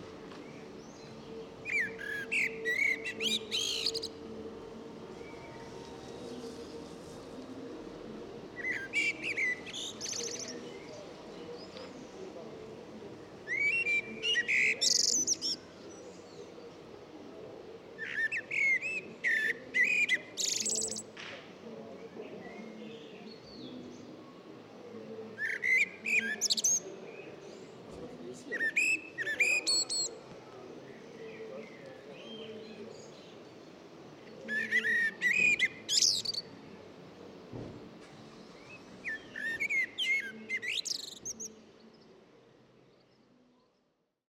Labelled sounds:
Common Blackbird (Turdus merula)
- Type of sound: song